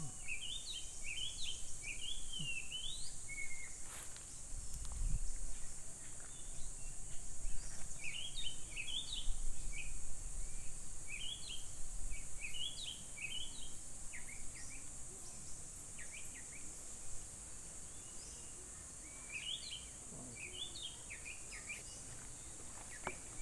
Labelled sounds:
Philippine Magpie-Robin (Copsychus mindanensis)